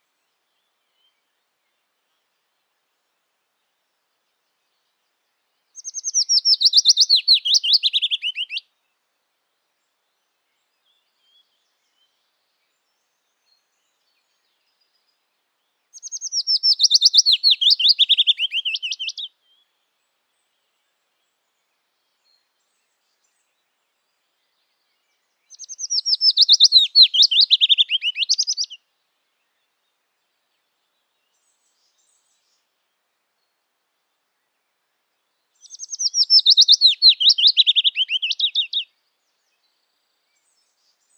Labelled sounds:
Willow Warbler (Phylloscopus trochilus)
- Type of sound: song